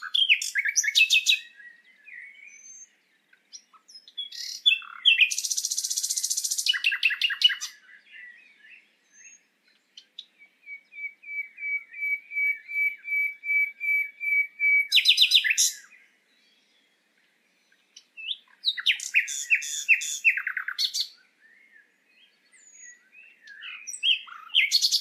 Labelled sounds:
Common Nightingale (Luscinia megarhynchos)
- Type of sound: song